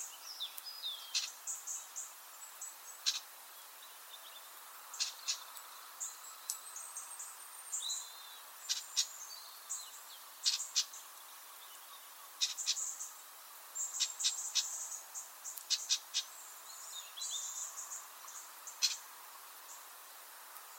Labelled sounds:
Eurasian Reed Warbler (Acrocephalus scirpaceus)
- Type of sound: call